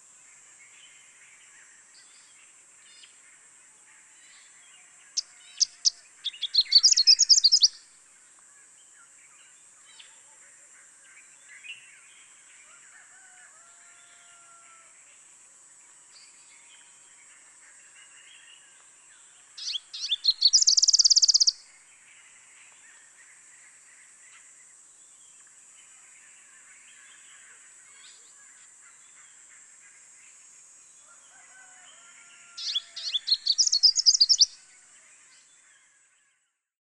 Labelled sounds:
White-bellied Sunbird (Cinnyris talatala)
- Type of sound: song